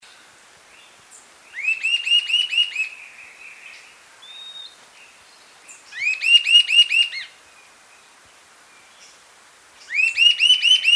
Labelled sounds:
Sibilant Sirystes (Sirystes sibilator)
- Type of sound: song
- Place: Itatiaia National Park. Rio Maromba trail, Brazil
- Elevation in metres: 2400
- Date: 1997-09-18 06:20